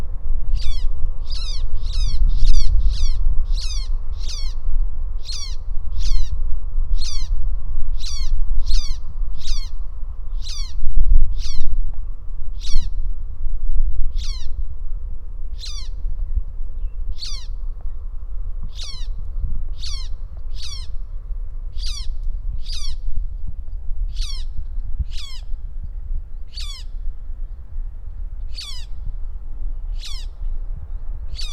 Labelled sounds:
Magpie Shrike (Urolestes melanoleucus)
- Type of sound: call
- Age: adult
- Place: Kruger Park (near Skukuza), Ehlanzeni, Mpumalanga, South Africa
- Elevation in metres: 280
- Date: 2024-03-25 08:00